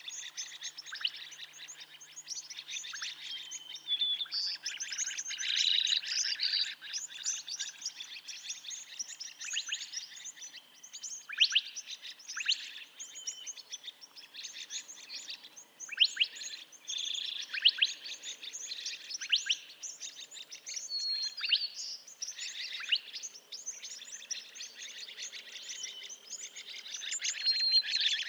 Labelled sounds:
Curve-billed Thrasher (Toxostoma curvirostre)
- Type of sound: call